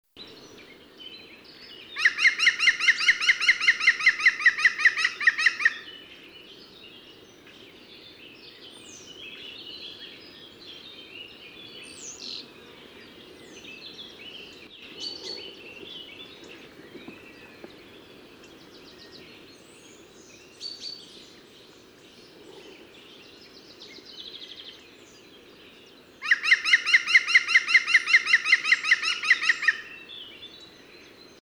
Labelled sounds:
European Green Woodpecker (Picus viridis)
- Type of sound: call, yaffle
- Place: Duna-Ipoly National Park (near Kemence), Szobi, Pest County, Hungary
- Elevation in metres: 280
- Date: 2002-05-04 06:00
- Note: Bird calling from tree and observed moving around woodland. The site was beech, hornbeam woodland typical of the Borzsony region which is a vast tract of ancient forest